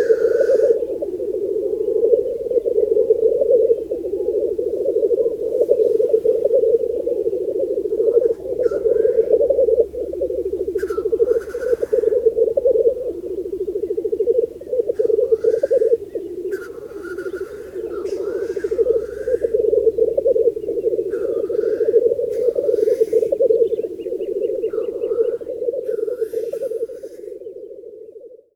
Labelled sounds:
Black Grouse (Lyrurus tetrix)
- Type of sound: song